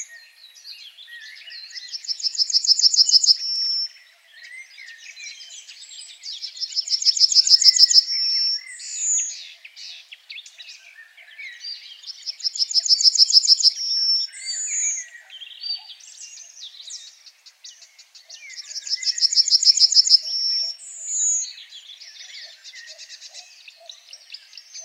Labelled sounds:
Yellowhammer (Emberiza citrinella)
- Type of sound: song